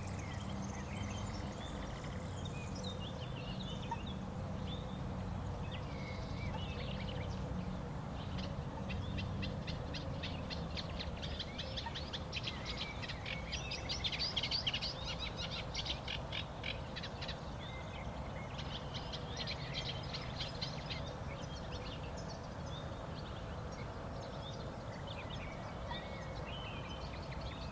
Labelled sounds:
African Reed Warbler (Acrocephalus baeticatus)
- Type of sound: song